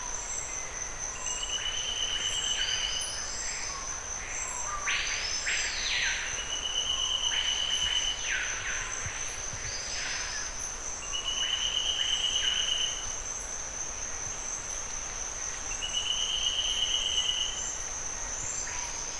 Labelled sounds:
Trilling Gnatwren (Ramphocaenus melanurus)
- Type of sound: song
- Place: Carajás, Aguas Claras area, Pará, Brazil
- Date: 2005-01-11 11:00
- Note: ID certainty 90%. (Archiv. tape 352 side A track 17 seq. A)